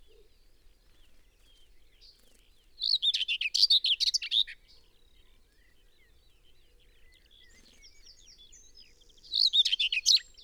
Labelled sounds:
Common Whitethroat (Curruca communis)
- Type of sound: song